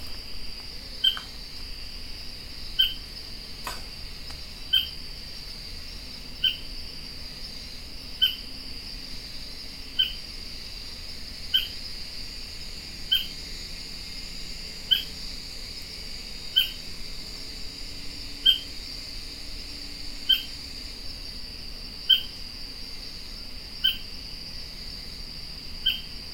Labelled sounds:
Mouse-colored Tapaculo (Scytalopus speluncae)
- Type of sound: call
- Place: Botucatu, São Paulo, Brazil
- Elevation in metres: 850
- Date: 2019-02-20 08:30
- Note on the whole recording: Semideciduos forest passeriforme. Could it be S. speluncae